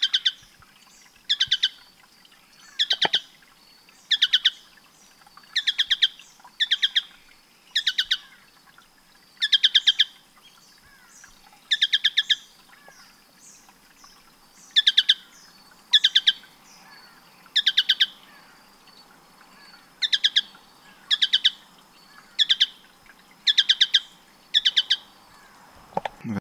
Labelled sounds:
Mouse-colored Tapaculo (Scytalopus speluncae)
- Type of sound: chamado